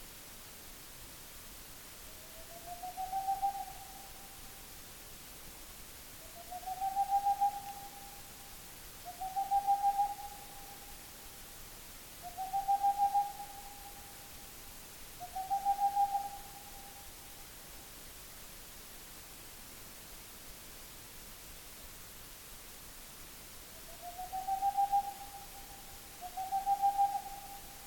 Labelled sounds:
Boreal Owl (Aegolius funereus)
- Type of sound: song